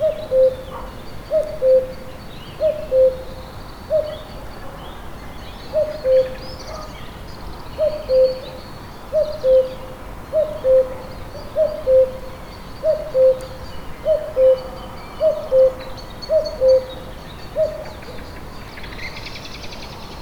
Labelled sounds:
Common Cuckoo (Cuculus canorus)
- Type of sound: call